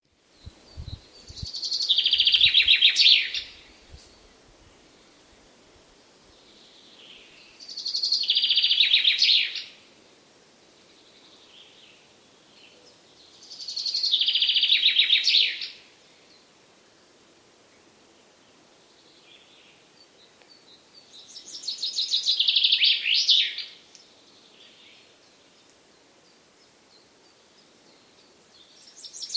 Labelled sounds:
Common Chaffinch (Fringilla coelebs)
- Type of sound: song
- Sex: male
- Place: Tuksi, Noarootsi Parish, Lääne maakond, Estonia
- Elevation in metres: 30
- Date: 2015-05-24 20:30
- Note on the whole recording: Noise removal with Audacity. Same bird on other recordings from the same day